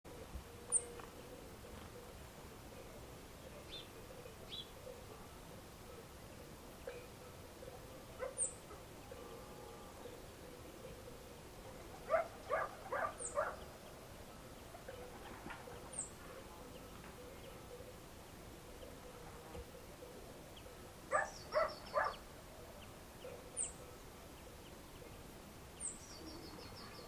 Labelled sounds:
Rock Bunting (Emberiza cia)
- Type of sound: call
- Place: castillo de las guardas, sevilla, andalucía, Spain
- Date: 2014-10-03